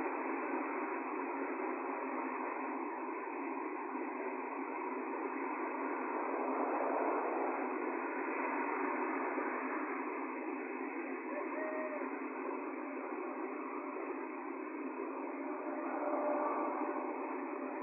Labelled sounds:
Eurasian Collared Dove (Streptopelia decaocto)